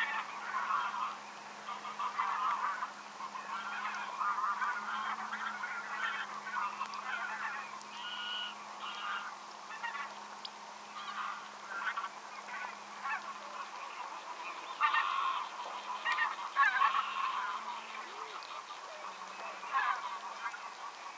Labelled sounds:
Tundra Bean Goose (Anser serrirostris)